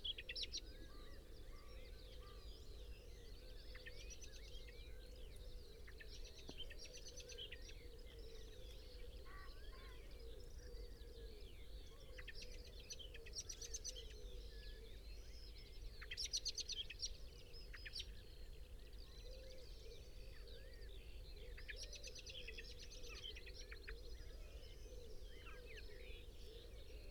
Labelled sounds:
Common Blackbird (Turdus merula)
- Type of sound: song